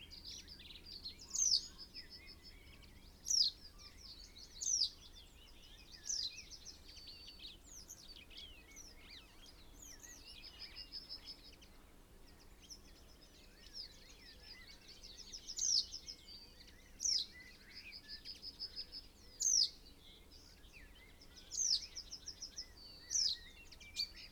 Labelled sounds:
Western Yellow Wagtail (Motacilla flava)